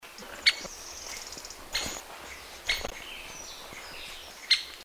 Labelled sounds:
Crimson-breasted Woodpecker (Dryobates cathpharius)
- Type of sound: call
- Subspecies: cathpharius
- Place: Kori La, Mongar, Bhutan
- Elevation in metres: 2000
- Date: 2012-11-19 10:00
- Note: Tried to cut out a few background birds and human voices